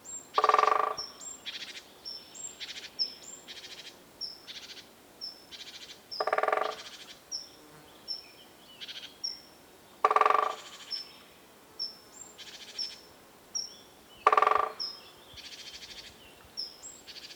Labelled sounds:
Great Spotted Woodpecker (Dendrocopos major)
- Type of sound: drumming